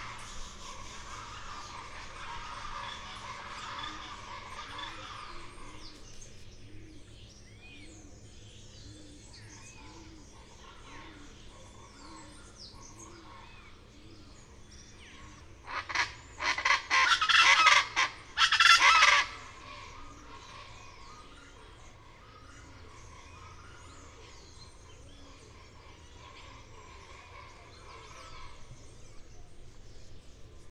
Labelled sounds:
Rufous-vented Chachalaca (Ortalis ruficauda)
- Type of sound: song